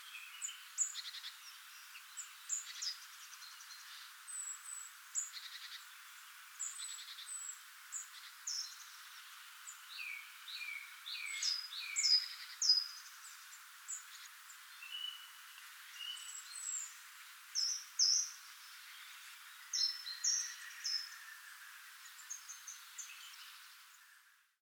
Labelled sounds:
Short-toed Treecreeper (Certhia brachydactyla)